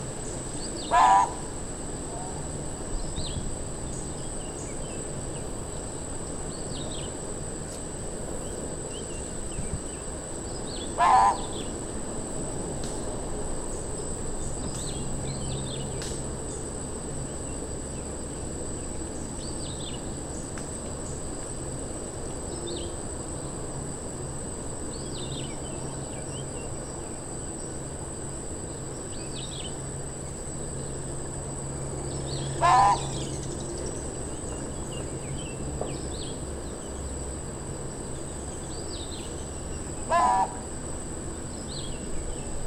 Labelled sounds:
Turquoise-browed Motmot (Eumomota superciliosa)
- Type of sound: song
- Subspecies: superciliosa
- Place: Bahia Principe Tulum, Quintana Roo, Mexico
- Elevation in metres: 10
- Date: 2018-06-25 16:00